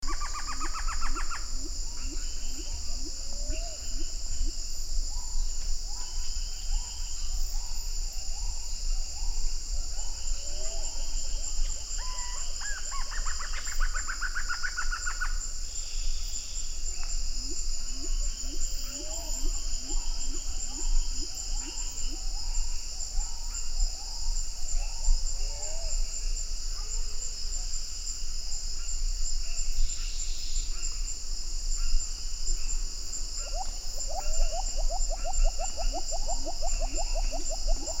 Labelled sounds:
Biak Paradise Kingfisher (Tanysiptera riedelii)
- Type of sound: song
- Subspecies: riedelii
- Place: Biak, Indonesia
- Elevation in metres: 60
- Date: 2018-07-01